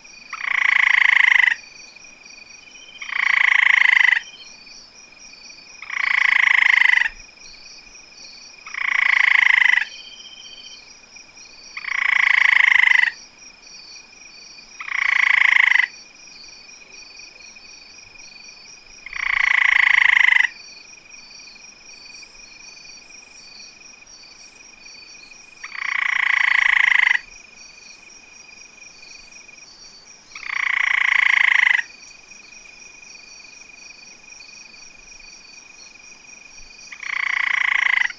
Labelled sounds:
Stiles's Tapaculo (Scytalopus stilesi)
- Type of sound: song